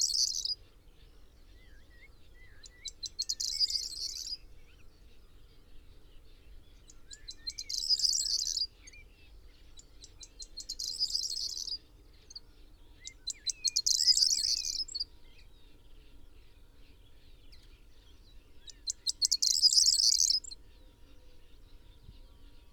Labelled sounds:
Corn Bunting (Emberiza calandra)
- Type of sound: song